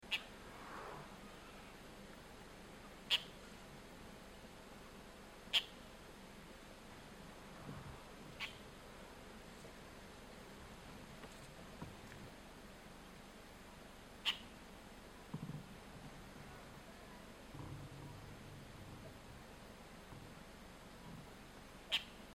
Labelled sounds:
Oriental Dollarbird (Eurystomus orientalis)
- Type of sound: call
- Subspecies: pacificus
- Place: Rum Jungle, Coomalie Shire, Northern Territory, Australia
- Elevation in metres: 90
- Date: 2017-04-16 14:00
- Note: A bird calling from a dead tree next to a lake